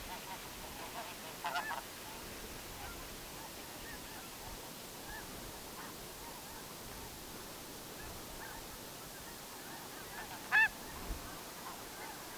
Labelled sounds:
Snow Goose (Anser caerulescens)